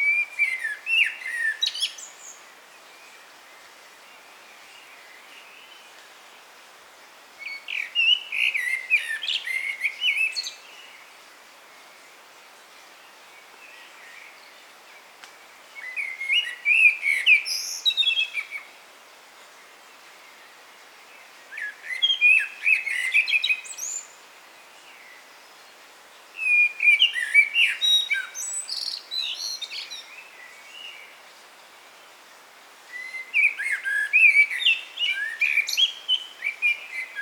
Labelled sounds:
Common Blackbird (Turdus merula)
- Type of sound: song